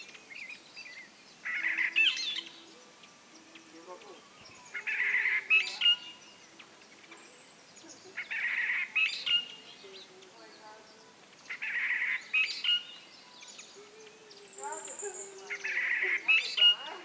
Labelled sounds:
Reunion Bulbul (Hypsipetes borbonicus)
- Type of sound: song